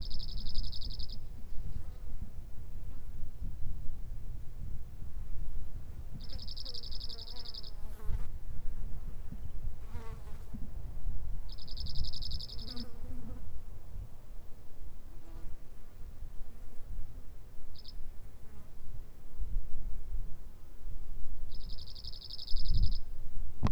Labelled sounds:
Cirl Bunting (Emberiza cirlus)
- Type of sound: song
- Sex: male
- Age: adult
- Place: Vilarinha, Portugal
- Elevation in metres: 130
- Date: 2022-10-03 11:40